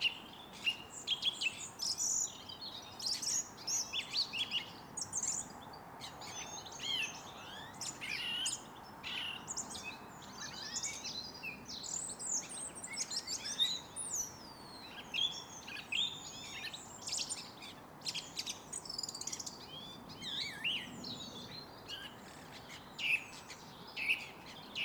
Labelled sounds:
Song Thrush (Turdus philomelos)